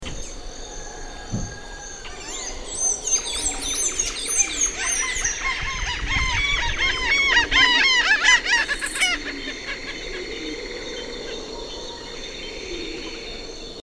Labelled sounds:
Large-billed Tern (Phaetusa simplex)
- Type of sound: flight call
- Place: Maraã, Amazonas, Brazil
- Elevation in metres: 50
- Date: 2014-05-22 16:30